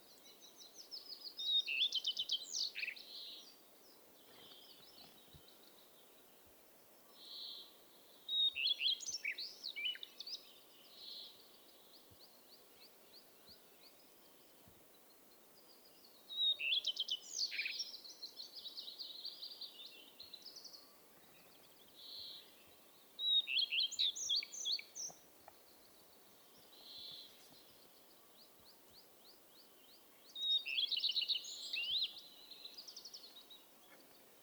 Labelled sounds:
Common Redstart (Phoenicurus phoenicurus)
- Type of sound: song